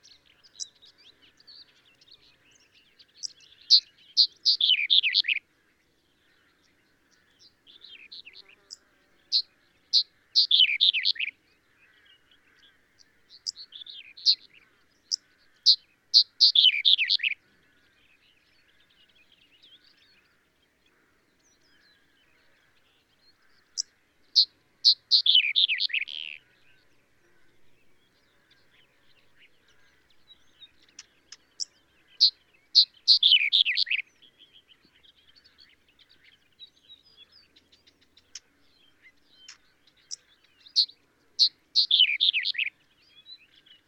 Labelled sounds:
Red-headed Bunting (Emberiza bruniceps)
- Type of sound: song
- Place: Karaguma, Kazakhstan
- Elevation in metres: 752
- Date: 2011-05-22 08:40